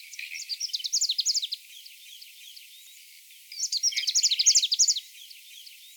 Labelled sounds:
Variable Sunbird (Cinnyris venustus)
- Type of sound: song
- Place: Karatu, Arusha Region, Tanzania
- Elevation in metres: 1500
- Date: 2018-06-08 18:30